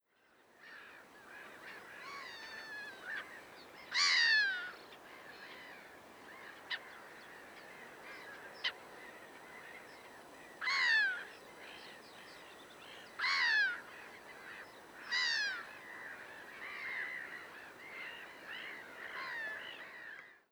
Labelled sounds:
Black-headed Gull (Chroicocephalus ridibundus)
- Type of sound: flight call
- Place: Reola, Kambja Parish, Tartu maakond, Estonia
- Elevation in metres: 30
- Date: 2021-04-03 07:30